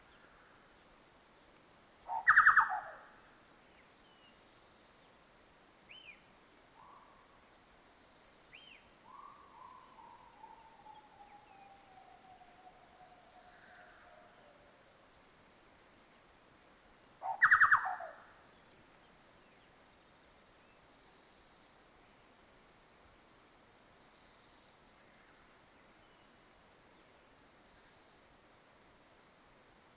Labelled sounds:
Chucao Tapaculo (Scelorchilus rubecula)
- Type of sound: song
- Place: near old airstrip, Parque Nacional Puyuhue, Chile
- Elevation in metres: 980
- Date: 2011-11-17 8:36